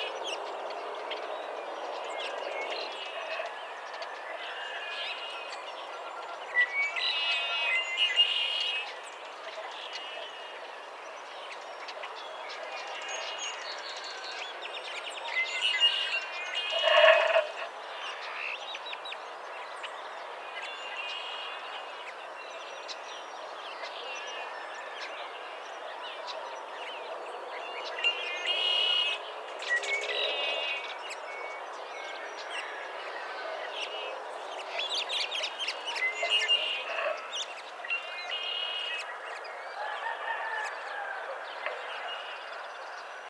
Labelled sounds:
Red-winged Blackbird (Agelaius phoeniceus)
- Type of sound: song